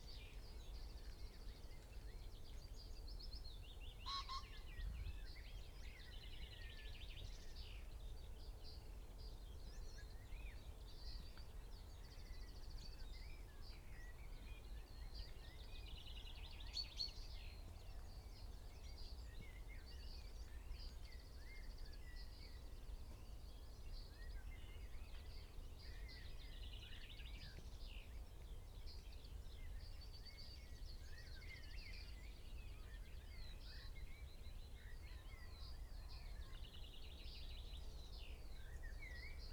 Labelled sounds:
Willow Warbler (Phylloscopus trochilus)
- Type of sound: song